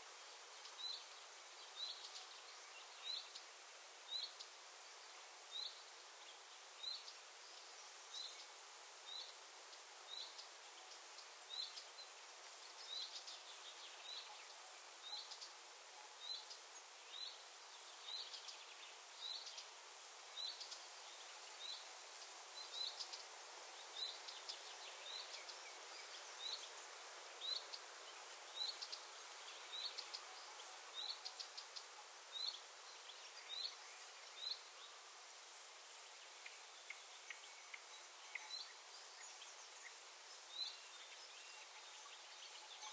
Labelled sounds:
Common Redstart (Phoenicurus phoenicurus)